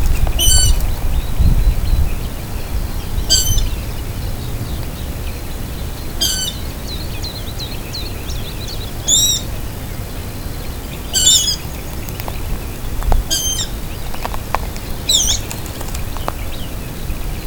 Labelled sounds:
Water Rail (Rallus aquaticus)